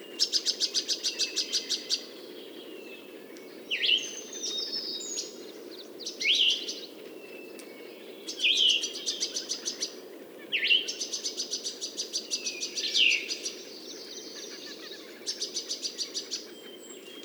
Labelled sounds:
Cassin's Vireo (Vireo cassinii)
- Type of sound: song